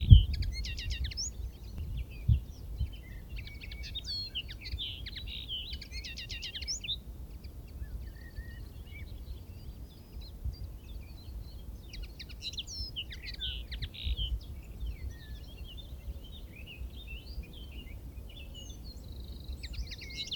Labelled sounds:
Common Linnet (Linaria cannabina)
- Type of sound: song
- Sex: male
- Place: Wadden Sea National Park (near Rømø), Tønder Municipality, Region of Southern Denmark, Denmark
- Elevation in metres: 0
- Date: 2021-07-07 13:00